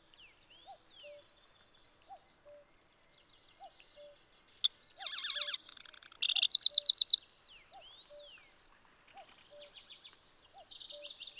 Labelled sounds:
Pallas's Grasshopper Warbler (Helopsaltes certhiola)
- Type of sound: song